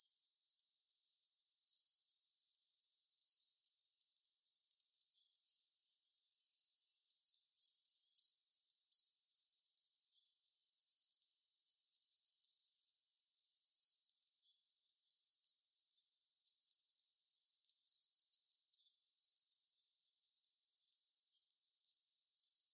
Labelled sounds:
White-necked Jacobin (Florisuga mellivora)
- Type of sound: song
- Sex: male
- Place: Mindo, Pichincha, Ecuador
- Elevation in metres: 1400
- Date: 2015-03-01 08:00